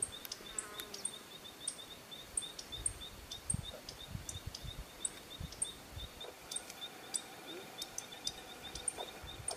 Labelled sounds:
Wedge-tailed Grass Finch (Emberizoides herbicola)
- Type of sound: call, duet
- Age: adult
- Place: Parque Estadual da Serra Dourada, Mossâmedes, Goiás, Brazil
- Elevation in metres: 950
- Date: 2023-12-23 11:22
- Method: in the hand